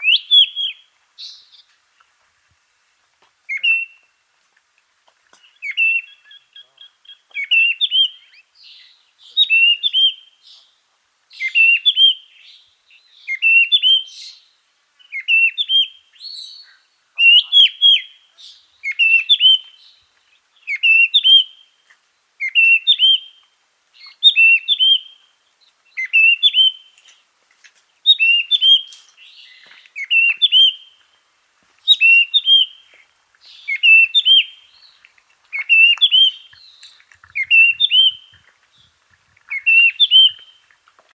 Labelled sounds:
White-browed Scrub Robin (Cercotrichas leucophrys)
- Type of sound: song